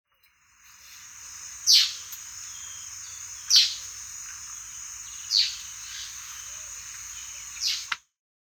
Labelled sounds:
Green Kingfisher (Chloroceryle americana)
- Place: Medio Queso wetlands, Los Chiles, Alajuela, Costa Rica
- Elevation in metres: 40
- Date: 2023-03-03 08:00